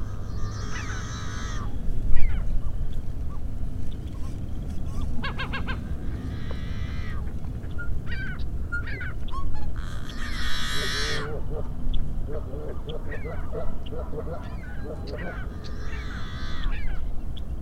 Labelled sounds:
Yellow-headed Blackbird (Xanthocephalus xanthocephalus)
- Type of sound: song